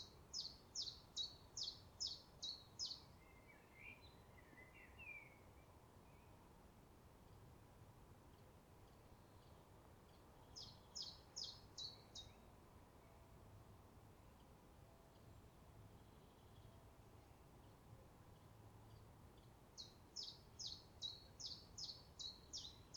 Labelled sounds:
Common Chiffchaff (Phylloscopus collybita)